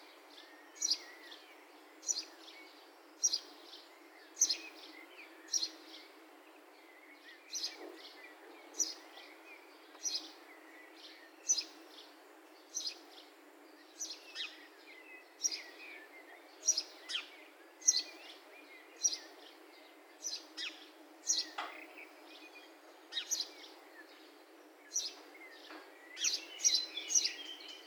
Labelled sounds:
House Sparrow (Passer domesticus)